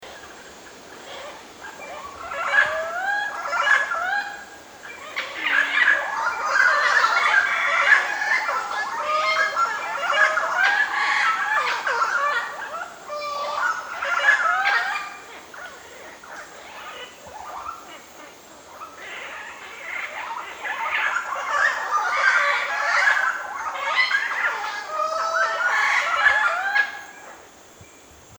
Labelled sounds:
Red-browed Amazon (Amazona rhodocorytha)
- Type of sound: alarm call
- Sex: female, male
- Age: adult
- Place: Fazenda Cupido e Refúgio, Linhares, Linhares, Espírito Santo, Brazil
- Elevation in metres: 20
- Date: 2020-11-29 07:00